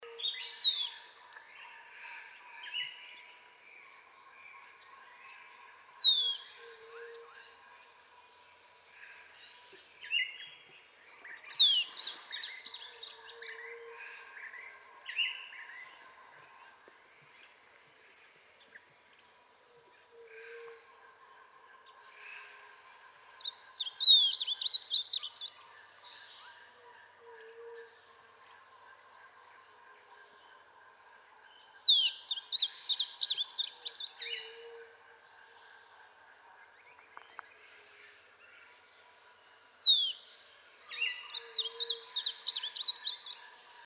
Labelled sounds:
Rose-throated Becard (Pachyramphus aglaiae)
- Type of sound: call
- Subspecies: albiventris
- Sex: male
- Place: Minas Nuevas, Álamos, Sonora, Mexico
- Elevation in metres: 400
- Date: 2018-05-15 05:45
- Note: Arroyo Agua Marina; male calling from 12 m up on an exposed perch in a TDF leafless tree, took off